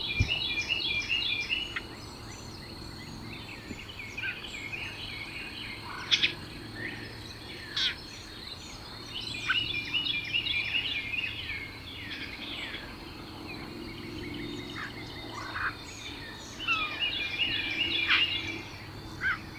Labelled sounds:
Yellow-breasted Chat (Icteria virens)